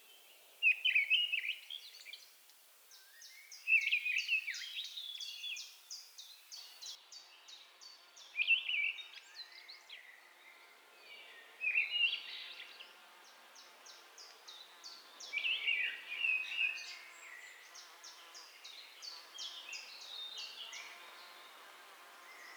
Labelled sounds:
Mistle Thrush (Turdus viscivorus)
- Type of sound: song